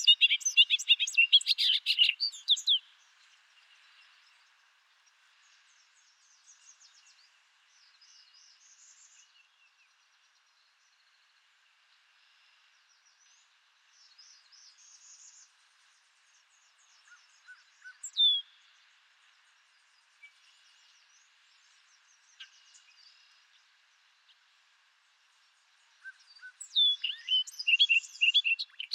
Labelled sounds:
Bobolink (Dolichonyx oryzivorus)
- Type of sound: song